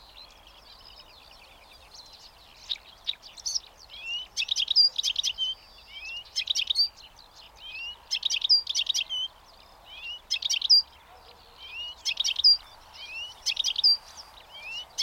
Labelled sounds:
Blyth's Reed Warbler (Acrocephalus dumetorum)
- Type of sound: song